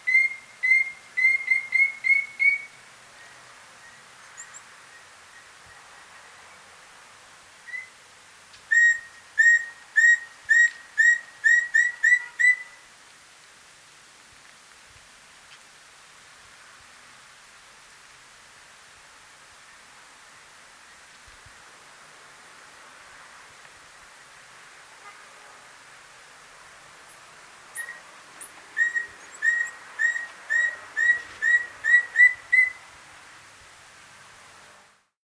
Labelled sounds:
Chestnut-naped Antpitta (Grallaria nuchalis)
- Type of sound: song